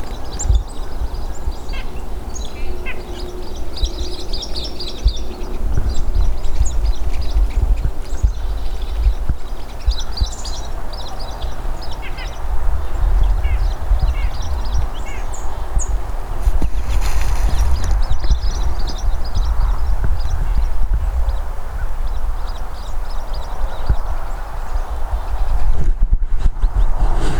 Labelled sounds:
American Tree Sparrow (Spizelloides arborea)